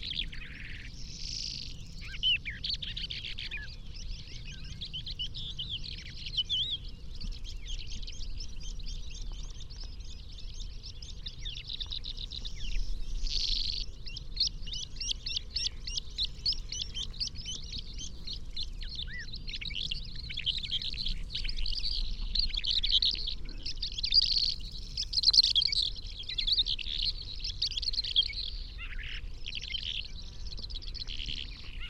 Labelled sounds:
Calandra Lark (Melanocorypha calandra)